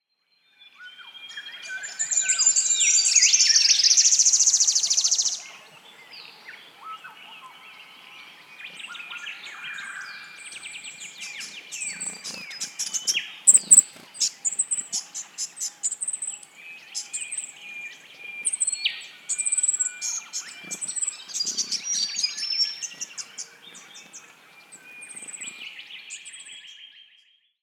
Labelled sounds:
Superb Fairywren (Malurus cyaneus)
- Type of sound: call, song
- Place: Dunn's Swamp, Wollemi National Park, New South Wales, Australia
- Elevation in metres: 650
- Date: 2016-10-24 07:00